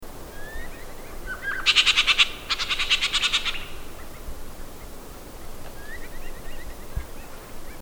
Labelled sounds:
Canada Jay (Perisoreus canadensis)
- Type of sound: call
- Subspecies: pacificus
- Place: Grizzly Bear Resort (near Healy), Denali, Alaska, United States
- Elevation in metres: 550
- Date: 2015-05-29 22:29